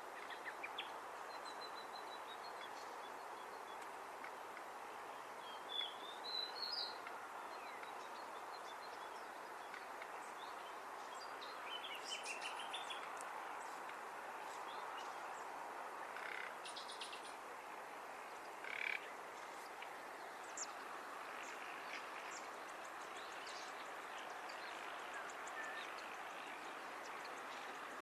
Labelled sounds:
Common Nightingale (Luscinia megarhynchos)
- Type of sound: alarm call